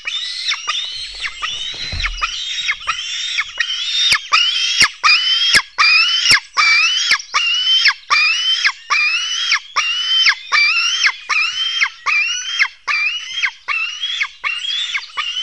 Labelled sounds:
White-tailed Eagle (Haliaeetus albicilla)
- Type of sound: begging call